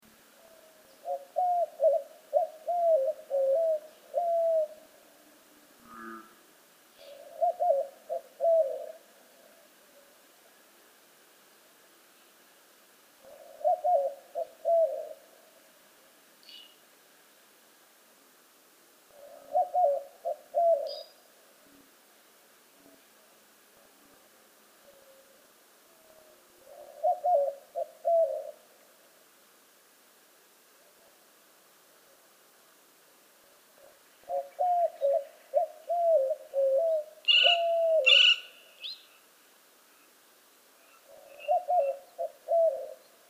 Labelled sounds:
White-winged Dove (Zenaida asiatica)
- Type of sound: song
- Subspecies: mearnsi
- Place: San Ignacio Oasis, Mulegé Municipality, Baja California Sur, Mexico
- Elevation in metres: 100
- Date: 2021-04-23 07:07